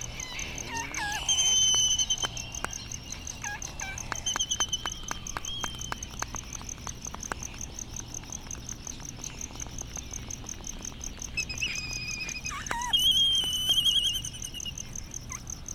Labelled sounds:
Laysan Albatross (Phoebastria immutabilis)